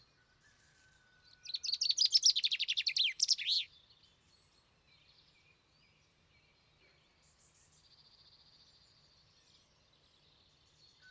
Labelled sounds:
Common Chaffinch (Fringilla coelebs)
- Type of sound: song
- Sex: male
- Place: Plélan-le-Grand, Ille-et-Vilaine, Bretagne, France
- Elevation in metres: 120
- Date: 2021-02-25 10:49